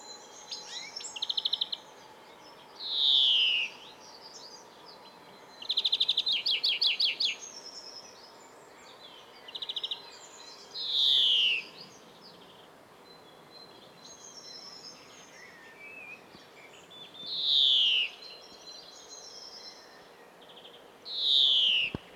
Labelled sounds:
European Greenfinch (Chloris chloris)
- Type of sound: song